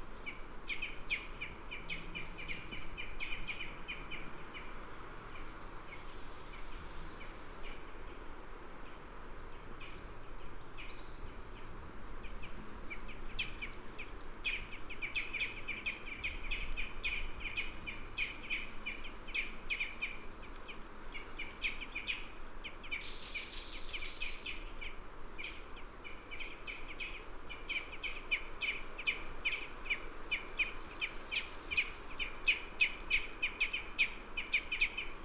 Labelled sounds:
Red Crossbill (Loxia curvirostra)
- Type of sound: flight call